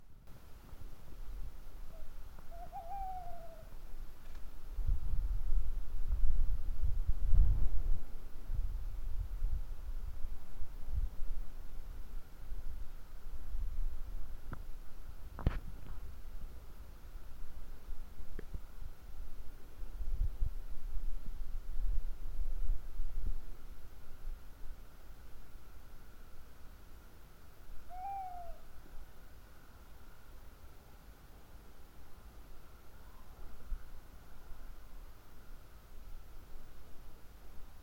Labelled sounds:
Tawny Owl (Strix aluco)
- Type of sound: song
- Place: Terra Alta (near Gandesa), Tarragona, Catalunya, Spain
- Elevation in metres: 440
- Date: 2020-02-13 19:00